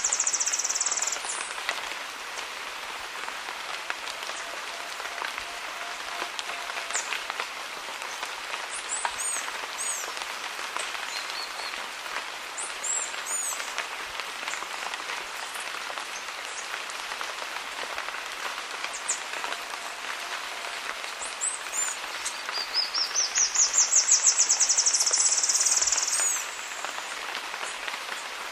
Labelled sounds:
Rufous-rumped Antwren (Euchrepomis callinota)